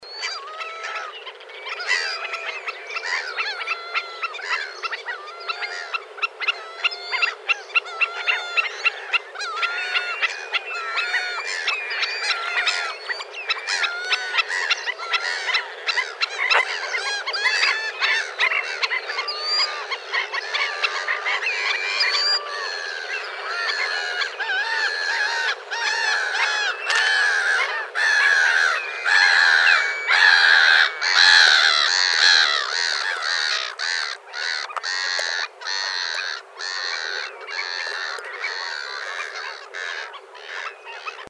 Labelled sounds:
Laughing Gull (Leucophaeus atricilla)
- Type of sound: call
- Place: Ventanilla Beach, Lima dept., Peru
- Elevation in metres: 2
- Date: 2010-06-21 09:15
- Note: This bird appeared to have been mated with a Gray-hooded Gull and showed features of mixed parentage itself. Photos available: